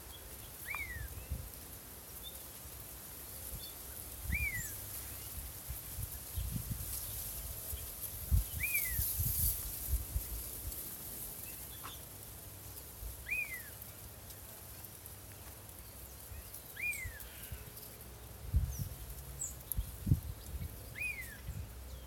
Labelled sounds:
Large Elaenia (Elaenia spectabilis)
- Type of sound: song
- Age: adult
- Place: Jaboticabal, Jaboticabal, São Paulo, Brazil
- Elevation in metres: 600
- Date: 2020-08-15 09:37